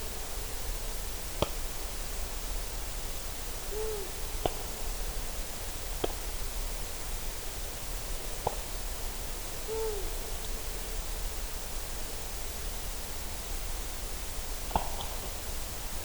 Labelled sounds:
Long-eared Owl (Asio otus)